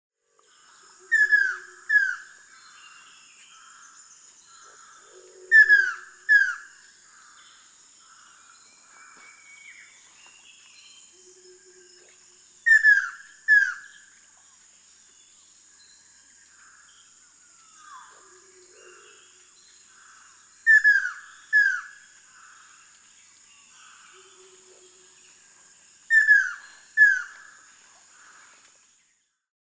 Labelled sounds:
Ruddy Kingfisher (Halcyon coromanda)